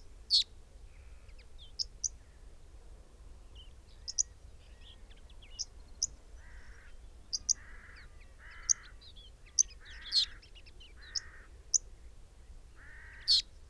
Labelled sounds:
Corn Bunting (Emberiza calandra)
- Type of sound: call